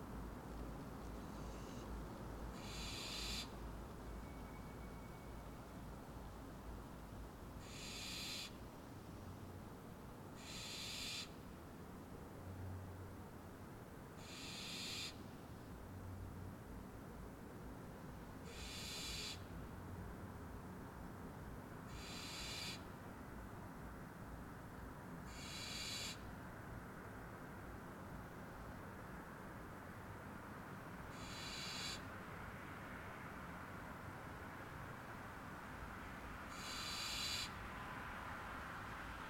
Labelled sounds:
Western Barn Owl (Tyto alba)